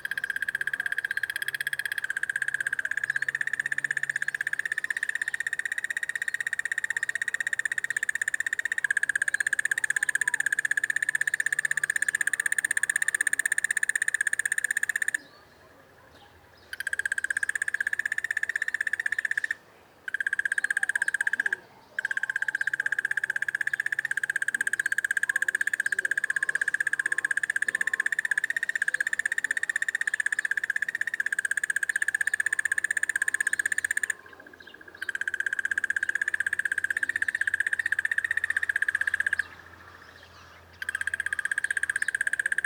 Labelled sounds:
Crested Barbet (Trachyphonus vaillantii)
- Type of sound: song